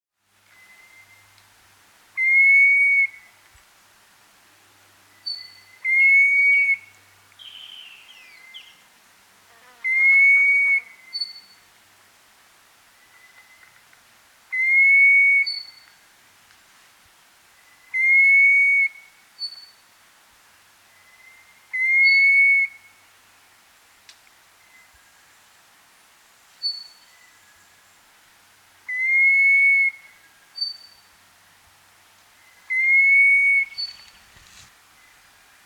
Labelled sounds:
Bicolored Antpitta (Grallaria rufocinerea)
- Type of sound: call
- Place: R.N. Rio Blanco, Caldas, Colombia
- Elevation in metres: 2600
- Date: 2009-12-29 08:30